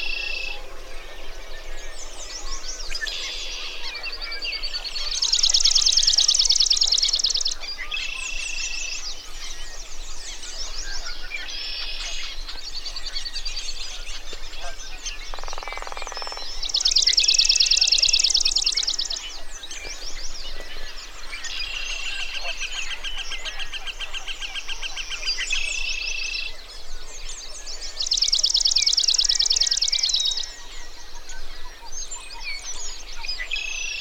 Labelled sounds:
Northern Flicker (Colaptes auratus)